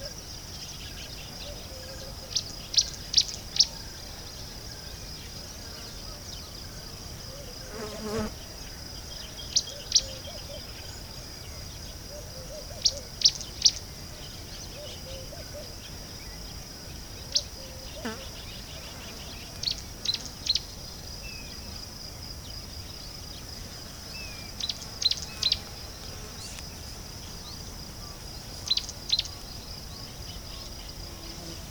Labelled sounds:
Grey-backed Camaroptera (Camaroptera brevicaudata)